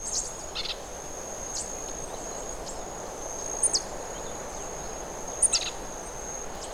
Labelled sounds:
Bicolored Conebill (Conirostrum bicolor)
- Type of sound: call
- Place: Laguna Unare, Anzoategui, Venezuela
- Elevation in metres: 0
- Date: 2002-08-04 06:00
- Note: ID certainty 100%. (Archiv. tape 159 side A track 28 seq. A)